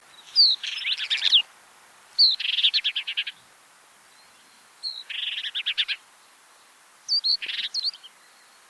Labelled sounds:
Atlas Wheatear (Oenanthe seebohmi)
- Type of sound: song
- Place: Oukaimeden, Morocco
- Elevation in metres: 2600
- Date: 2012-04-30 06:00